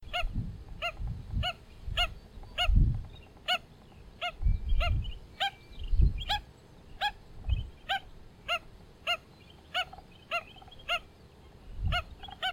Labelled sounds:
Pied Stilt (Himantopus leucocephalus)
- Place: Werribee Treatment Plant, Victoria, Australia
- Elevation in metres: 0
- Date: 2020-12-26 13:00
- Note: A single bird calling from shallow water in a wetland